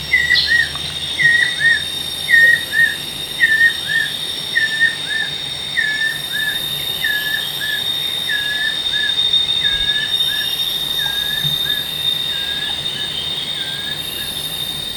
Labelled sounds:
Banded Kingfisher (Lacedo pulchella)
- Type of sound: call
- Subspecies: pulchella
- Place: Larut Dan Matang (near Taiping), Perak, Malaysia
- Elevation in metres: 70
- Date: 2019-02-14 11:04
- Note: Saw a single male Banded Kingfisher at this location in dense primary forest and heard the advertising calls a number of times. The call is described as “chi-wiu” in a variety of literature. I may have missed recording the start of the calls which is said to be a whistle. The call comprises two distinct notes. The call duration is 0.6-0.7 seconds and is repeated every 0.4-0.5 seconds. It starts loud and gradually fads away. In this recording the male made 12 calls (said to be usually 15; Wells 1999, HBW 2019). An edited recording, with some noise reduction to lessen loud insect hum of the jungle